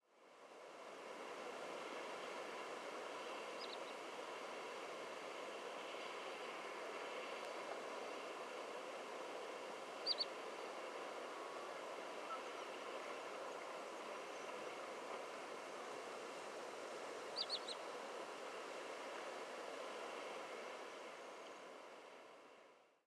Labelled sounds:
Wood Sandpiper (Tringa glareola)
- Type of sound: nocturnal flight call
- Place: Landsort, Nynäshamn Municipality, Stockholms län, Sweden
- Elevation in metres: 10
- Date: 2022-08-07 04:30